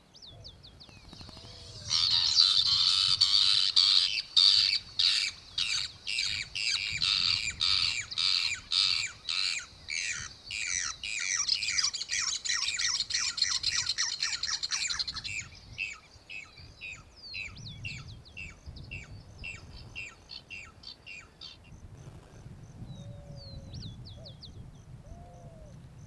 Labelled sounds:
Brown Cacholote (Pseudoseisura lophotes)
- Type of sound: duet, song
- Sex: female, male
- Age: adult
- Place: Primero de Mayo, Uruguay, Entre Ríos, Argentina
- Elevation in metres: 50
- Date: 2022-10-10 18:00